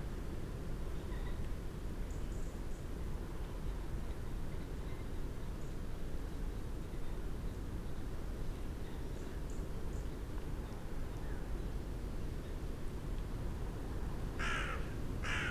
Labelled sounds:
Common Pheasant (Phasianus colchicus)